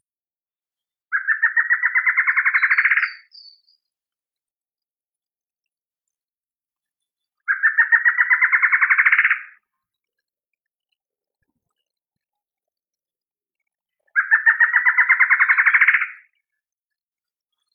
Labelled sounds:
Planalto Slaty Antshrike (Thamnophilus pelzelni)
- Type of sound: song
- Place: ribeirão chiqueirão, Rosário Oeste, Mato Grosso, Brazil
- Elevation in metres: 220
- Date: 2013-06-30 07:30